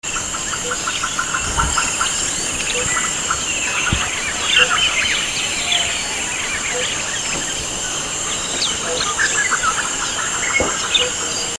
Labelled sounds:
Yellow-billed Barbet (Trachyphonus purpuratus)
- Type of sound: song
- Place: Mankon Sacred Forest, Mankon, Cameroon
- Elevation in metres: 300
- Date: 2012-03-30